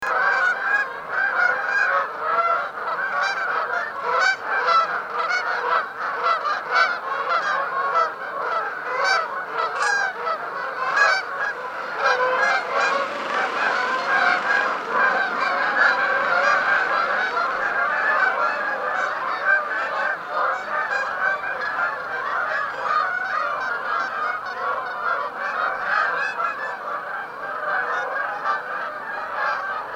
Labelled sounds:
Canada Goose (Branta canadensis)
- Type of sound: call, flight call
- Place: Watkins Lake State Park, Jackson County, Michigan, United States
- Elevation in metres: 300
- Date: 2016-10-22 06:41